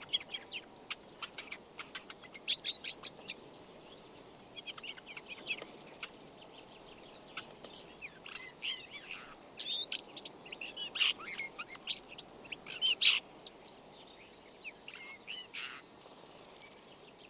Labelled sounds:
Red-backed Shrike (Lanius collurio)